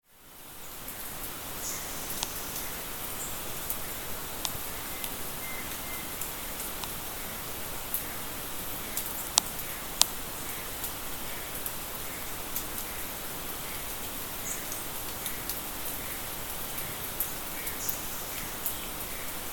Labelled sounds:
Tawny-breasted Tinamou (Nothocercus julius)
- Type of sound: song
- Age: adult
- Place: Reserva Natural Municipal Connye, Colombia
- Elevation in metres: 1900
- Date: 2022-03-05 13:00